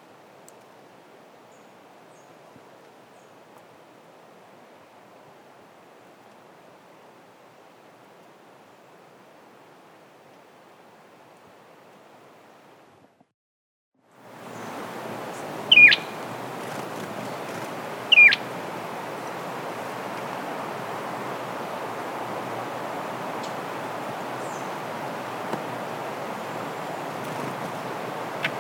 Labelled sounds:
Grey-breasted Wood Wren (Henicorhina leucophrys)